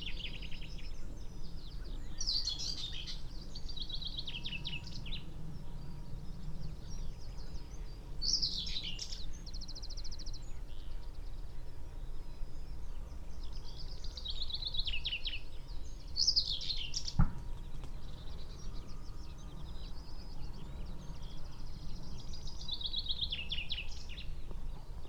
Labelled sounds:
Common Whitethroat (Curruca communis)
- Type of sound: song